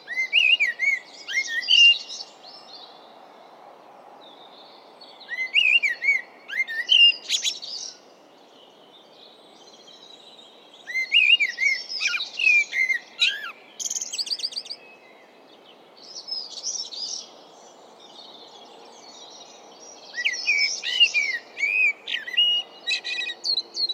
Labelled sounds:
Common Blackbird (Turdus merula)
- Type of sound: song